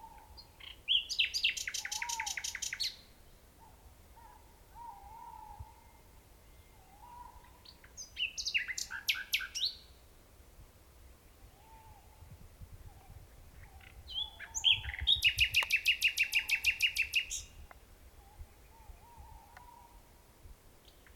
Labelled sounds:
Common Nightingale (Luscinia megarhynchos)
- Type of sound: song